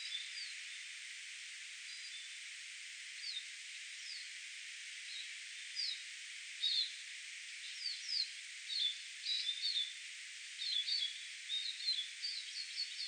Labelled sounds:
Eurasian Siskin (Spinus spinus)
- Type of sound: call